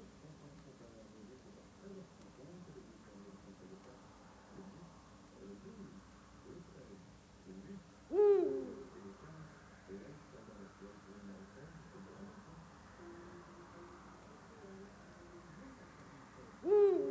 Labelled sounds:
Eurasian Eagle-Owl (Bubo bubo)
- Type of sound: song